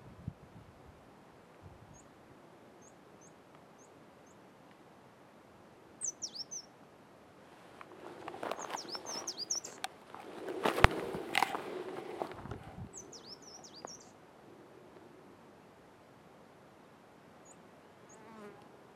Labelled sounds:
Fairy Flycatcher (Stenostira scita)
- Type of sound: song